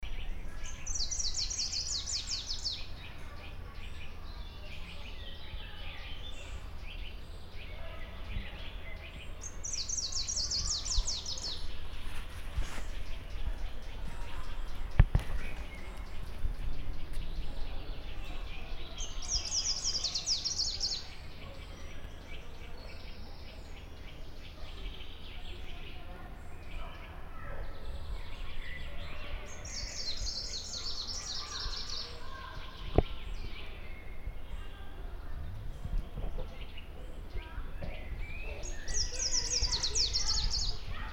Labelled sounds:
Greenish Warbler (Phylloscopus trochiloides)
- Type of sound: song
- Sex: male
- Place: Forest Rope Park (near Olsztyn), Olsztyn, warmińsko-mazurskie, Poland
- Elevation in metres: 120
- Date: 2019-06-01 12:00
- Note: Same bird as in XC478349